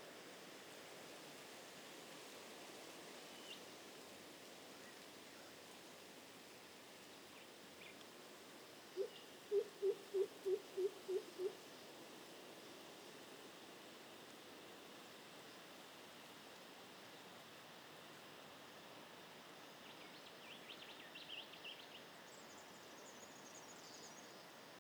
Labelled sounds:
Pheasant Coucal (Centropus phasianinus)
- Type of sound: call